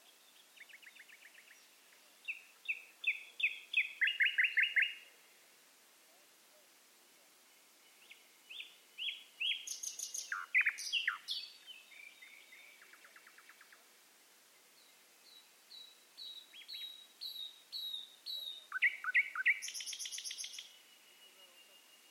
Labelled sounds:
Common Nightingale (Luscinia megarhynchos)
- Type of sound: song